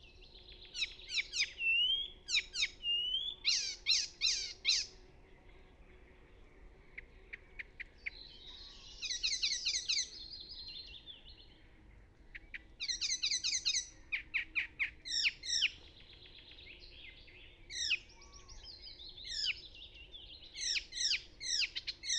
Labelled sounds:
Icterine Warbler (Hippolais icterina)